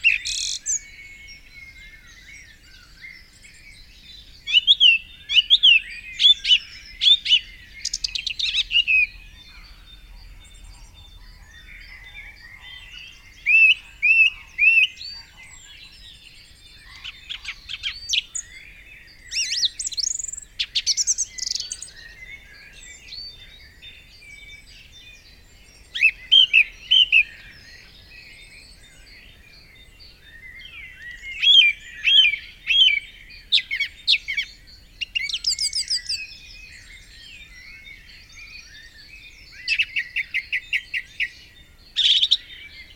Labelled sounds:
Song Thrush (Turdus philomelos)
- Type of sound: song